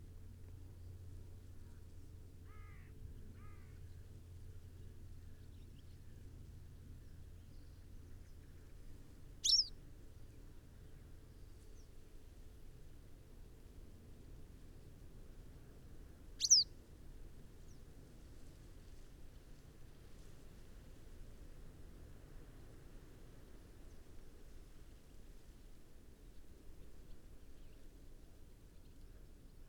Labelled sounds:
Western Yellow Wagtail (Motacilla flava)
- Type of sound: call, flight call
- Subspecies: flavissima
- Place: Ryedale District (near Helperthorpe), North Yorkshire, England, United Kingdom
- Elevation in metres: 80
- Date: 2018-07-17 07:30